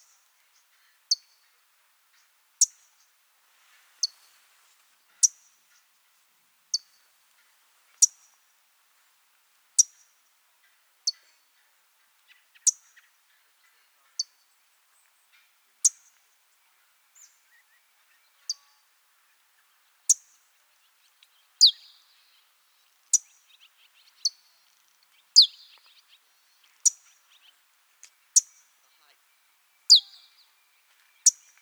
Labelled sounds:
Striped Sparrow (Oriturus superciliosus)
- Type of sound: call